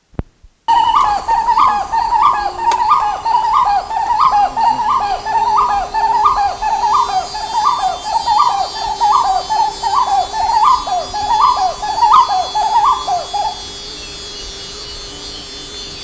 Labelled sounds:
Marbled Wood Quail (Odontophorus gujanensis)
- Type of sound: song
- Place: Noel Kempff Mercado National Park, Lago Caiman, Bolivia
- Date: 2002-12-13 05:30
- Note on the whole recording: Distance to mike: 15 m. Response to playback. Bird approached on playback. series of post playback cuts of song given by a pair of woodquail who approached from 30 to 10 m. Habitat: Evergreen lowland forest, Seasonally flooded forest. Ref: NKM16A150